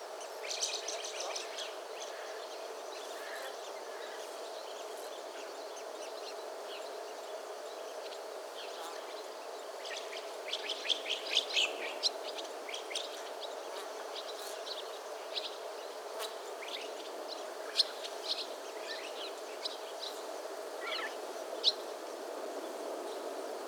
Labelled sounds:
Rosy Starling (Pastor roseus)